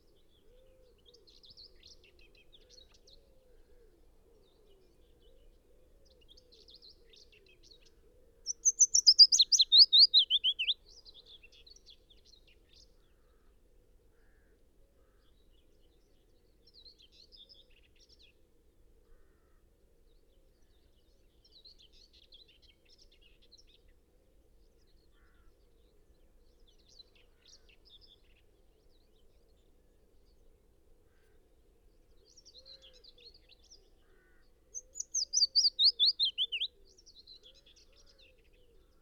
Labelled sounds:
Willow Warbler (Phylloscopus trochilus)
- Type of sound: song